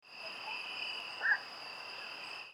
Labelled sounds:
Black-crowned Night Heron (Nycticorax nycticorax)
- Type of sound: nocturnal flight call
- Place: Acquapendente, Province of Viterbo, Lazio, Italy
- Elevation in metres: 400
- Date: 2023-07-31 23:00